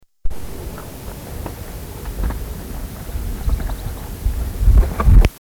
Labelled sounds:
Dark-winged Miner (Geositta saxicolina)
- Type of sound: call?
- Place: Marcopomacocha, Peru
- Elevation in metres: 4450
- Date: 2000-10-03 07:45
- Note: A very poor recording (barely audible) but the best I've been able to manage over the years